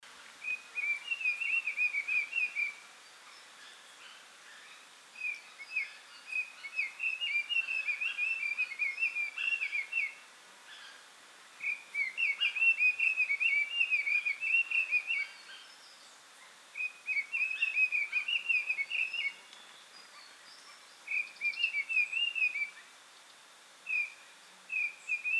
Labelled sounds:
Blue-fronted Blue Flycatcher (Cyornis hoevelli)
- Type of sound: song
- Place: Wolo, Kolaka Regency, South East Sulawesi, Indonesia
- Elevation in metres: 1890
- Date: 2018-09-20 08:41